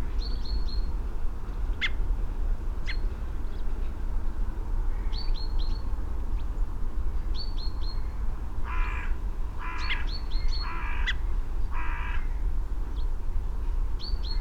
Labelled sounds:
Redwing (Turdus iliacus)